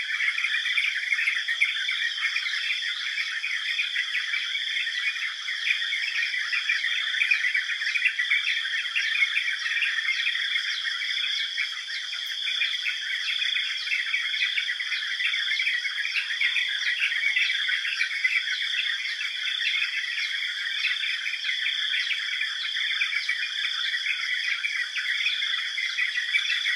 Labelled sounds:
Yellow-vented Bulbul (Pycnonotus goiavier)